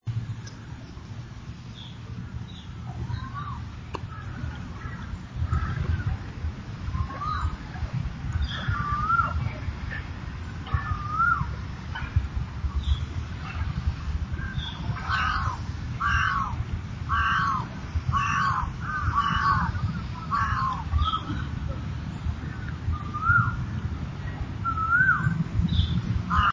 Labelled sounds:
Asian Koel (Eudynamys scolopaceus)
- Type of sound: song
- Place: Lumphini Park, Bangkok, Bangkok, Thailand
- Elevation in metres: 10
- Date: 2018-10-27 09:30
- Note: Individual heard in a tree in the park, near the lake. Recording distance was 10 meters probably